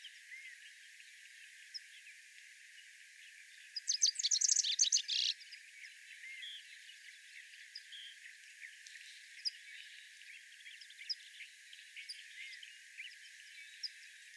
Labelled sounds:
Rufous-crowned Sparrow (Aimophila ruficeps)
- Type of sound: song